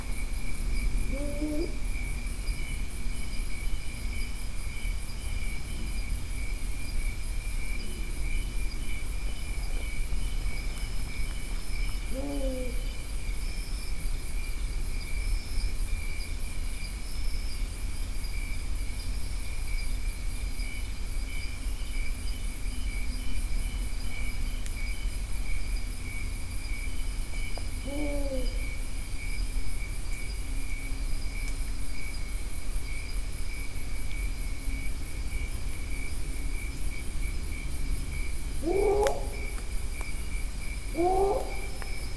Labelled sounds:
Tawny-browed Owl (Pulsatrix koeniswaldiana)
- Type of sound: call
- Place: Botucatu, São Paulo, Brazil
- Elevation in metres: 850
- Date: 2023-06-08 20:30
- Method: in the hand